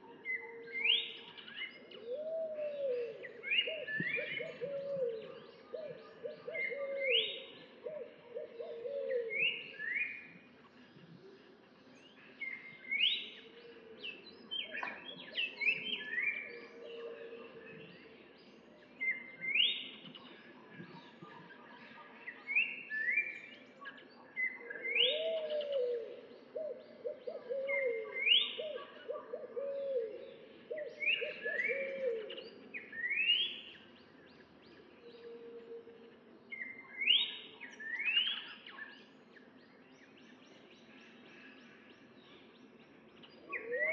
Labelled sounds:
Red-billed Pigeon (Patagioenas flavirostris)
- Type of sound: song